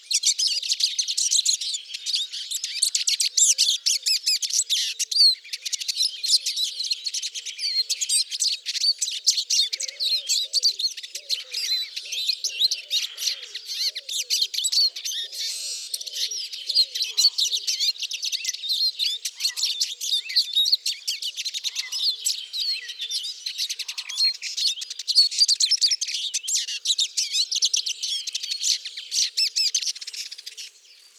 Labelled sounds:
Eurasian Siskin (Spinus spinus)
- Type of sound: song